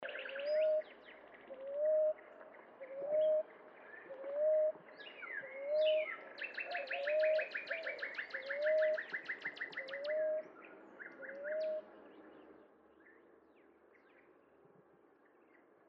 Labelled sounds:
Common Ground Dove (Columbina passerina)
- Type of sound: song
- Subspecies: pallescens
- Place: Arroyo Uvalama, Álamos, Sonora, Mexico
- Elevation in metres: 400
- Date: 2018-07-19 07:11
- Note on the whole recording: heavily filtered to reduce Cardinal noise